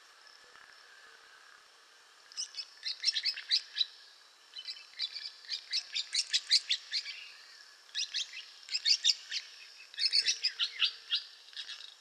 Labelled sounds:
Cobalt-rumped Parrotlet (Forpus xanthopterygius)
- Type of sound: call